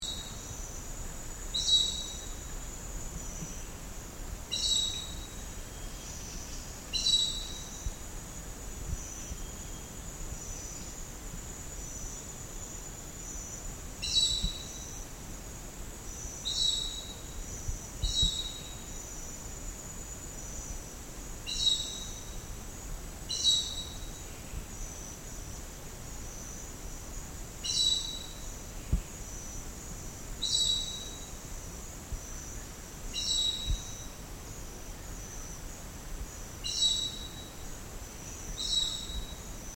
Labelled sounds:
Chestnut-eared Aracari (Pteroglossus castanotis)
- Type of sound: call
- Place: Manacapuru, Amazonas, Brazil
- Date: 2012-09-22 7:55